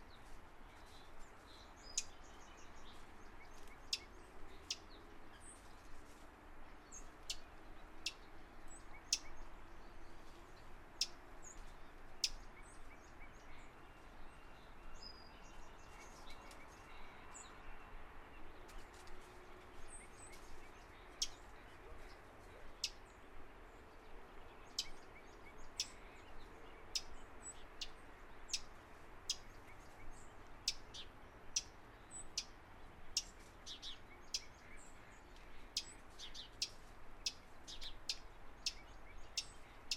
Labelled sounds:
Sooty Fox Sparrow (Passerella unalaschcensis)